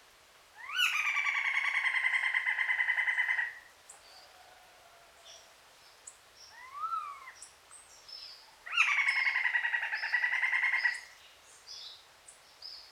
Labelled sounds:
Golden-headed Quetzal (Pharomachrus auriceps)
- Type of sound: call